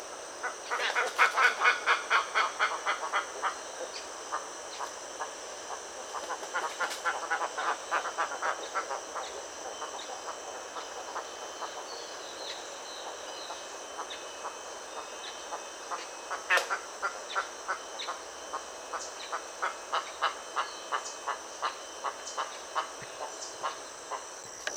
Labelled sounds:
Boat-billed Heron (Cochlearius cochlearius)
- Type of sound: call
- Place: UJAT Las Puertas, Centro, Tabasco, Mexico
- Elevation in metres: 10
- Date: 2023-11-17 07:50